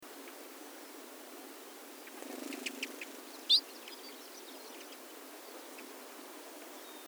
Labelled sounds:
Saxaul Sparrow (Passer ammodendri)
- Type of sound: flight call
- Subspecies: stoliczkae
- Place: Khongoryn Sand Dunes, Mongolia
- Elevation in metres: 1400
- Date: 2013-05-13 16:00
- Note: Two flight calls, the first from the male, the second a female-plumaged bird